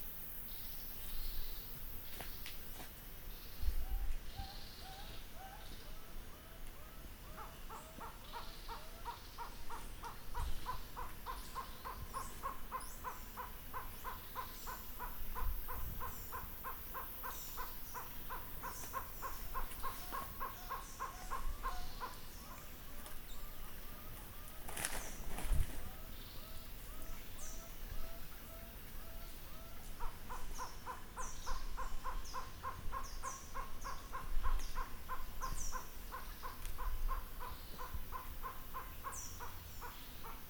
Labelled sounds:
Slaty-tailed Trogon (Trogon massena)
- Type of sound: song